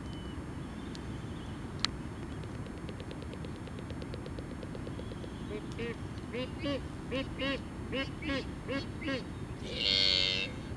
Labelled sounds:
Black-footed Albatross (Phoebastria nigripes)
- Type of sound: call